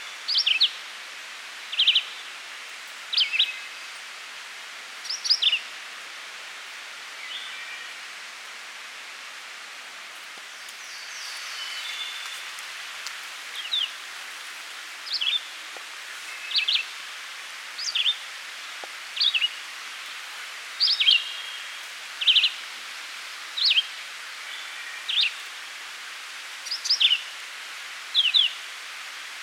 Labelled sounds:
Red-eyed Vireo (Vireo olivaceus)
- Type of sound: song